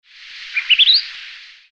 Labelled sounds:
Yellow-browed Tyrant (Satrapa icterophrys)
- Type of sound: song
- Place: Reserva Costanera Sur, Buenos Aires, Argentina
- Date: 2005-10-15